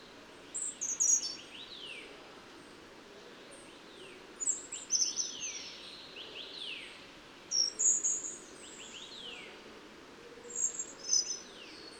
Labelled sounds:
Snowy-browed Flycatcher (Ficedula hyperythra)
- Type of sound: song
- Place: Lalashan, Taiwan
- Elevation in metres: 1600
- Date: 2021-04-07 09:30